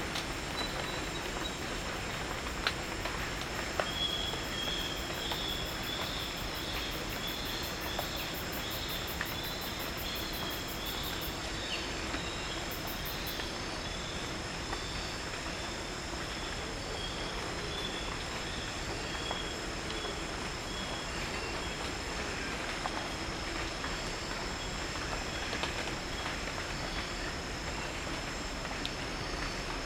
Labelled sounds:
Moluccan Goshawk (Accipiter henicogrammus)
- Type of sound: song